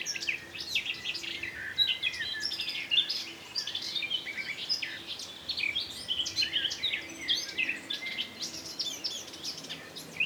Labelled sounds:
Eurasian Blackcap (Sylvia atricapilla)
- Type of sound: song